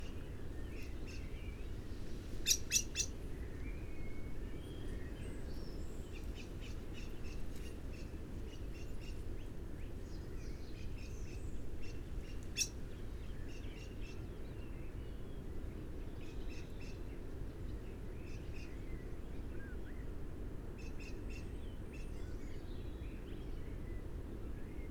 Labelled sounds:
Common Blackbird (Turdus merula)
- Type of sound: alarm call, call
- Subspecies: merula
- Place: Ryedale District (near Helperthorpe), North Yorkshire, England, United Kingdom
- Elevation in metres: 80
- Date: 2019-03-11 05:45